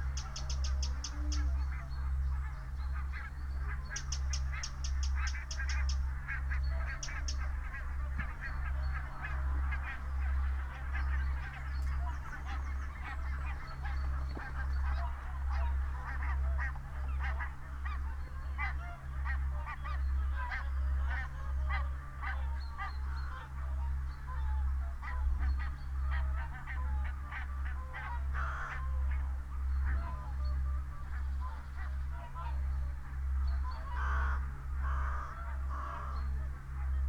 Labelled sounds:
Barnacle Goose (Branta leucopsis)